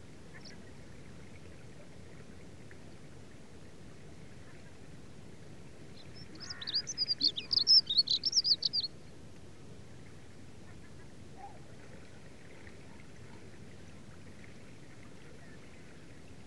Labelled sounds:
Dunnock (Prunella modularis)
- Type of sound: song